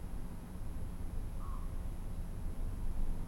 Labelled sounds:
Eurasian Bittern (Botaurus stellaris)
- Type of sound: nocturnal flight call
- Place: Dunkerque, Nord, Hauts-de-France, France
- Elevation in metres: 10
- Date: 2024-03-24 21:03